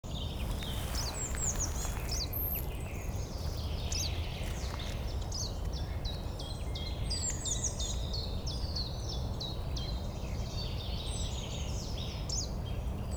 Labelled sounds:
Greenish Warbler (Phylloscopus trochiloides)
- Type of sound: call
- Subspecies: viridanus
- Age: adult
- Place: Cheboksary, Gorod Cheboksary, Chuvashia, Russian Federation
- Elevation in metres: 180
- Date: 2020-05-05 08:30